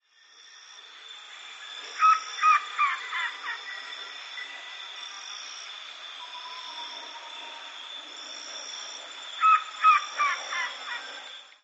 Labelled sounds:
Cinnamon-rumped Trogon (Harpactes orrhophaeus)
- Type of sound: song
- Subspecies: orrhophaeus
- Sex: male
- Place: Johor, Panti Forest Reserve, Bunker Trail, Malaysia
- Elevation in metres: 10
- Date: 2012-09-09 09:00